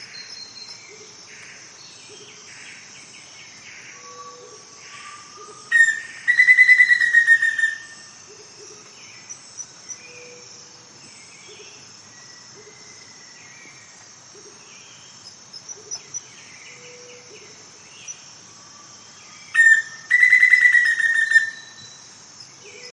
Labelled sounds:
Black-faced Antthrush (Formicarius analis)
- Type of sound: song